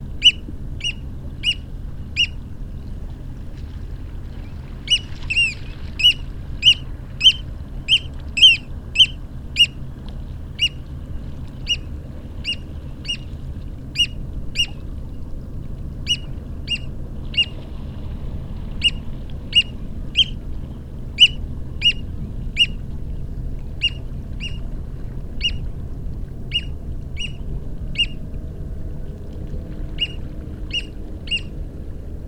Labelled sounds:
Eurasian Oystercatcher (Haematopus ostralegus)
- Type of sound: call
- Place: Le Lenigo (near Le Croisic), Loire-Atlantique, Pays de la Loire, France
- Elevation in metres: 0
- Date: 2016-07-30 08:30
- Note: Recorded with Tascam DR05 and amplified parabole Wildtronics, mono model - Normalized with Audacity - 44 - LE CROISIC, port - Sea side, on rocks - 01/08/2016 7h57 AM